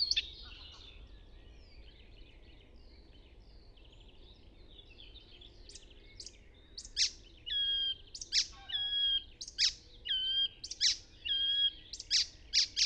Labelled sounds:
Icterine Warbler (Hippolais icterina)